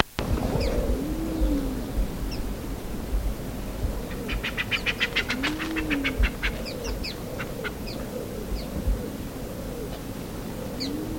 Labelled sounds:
Brown Booby (Sula leucogaster)
- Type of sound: call
- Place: Christmas Island, Australia
- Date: 1999-05-14
- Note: Previously published on AVoCet as AV5644. Certainty: 100%. ID determined by: seen. GPS: GeoHack